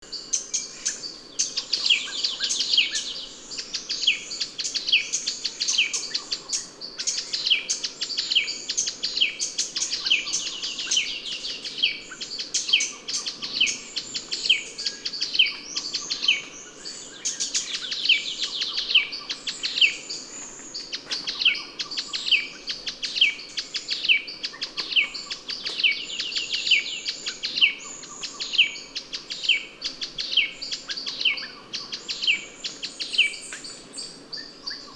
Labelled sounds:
Common Newtonia (Newtonia brunneicauda)
- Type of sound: song
- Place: Moramanga, Toamasina, Madagascar
- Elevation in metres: 950
- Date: 2010-11-18 08:00